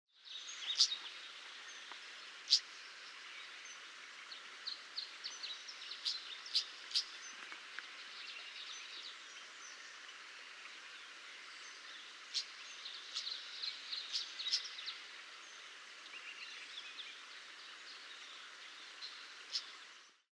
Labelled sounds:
Speckled Mousebird (Colius striatus)
- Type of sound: call
- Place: Kransvleipoort, Clanwilliam, Western Cape, South Africa
- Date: 2017-09-23 08:00